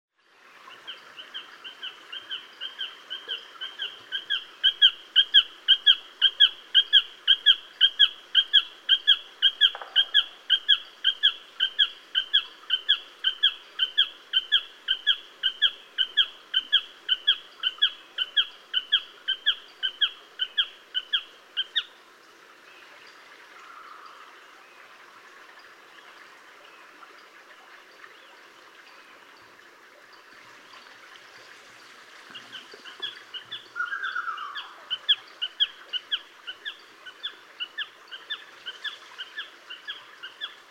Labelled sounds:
Magellanic Tapaculo (Scytalopus magellanicus)
- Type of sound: song
- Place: Termas de Chillan, VIII Región, Chile
- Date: 2018-12-01 20:30